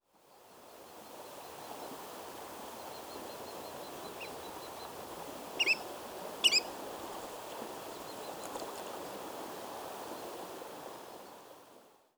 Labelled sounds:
Spotted Redshank (Tringa erythropus)
- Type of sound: call, flight call
- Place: Robertsfors Ö, Robertsfors Municipality, Västerbottens län, Sweden
- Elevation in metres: 0
- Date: 2023-07-30 22:00